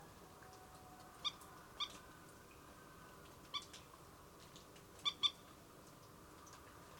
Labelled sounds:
Common Moorhen (Gallinula chloropus)
- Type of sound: flight call
- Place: Coudray, Mayenne, Pays de la Loire, France
- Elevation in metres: 70
- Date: 2022-10-21 02:00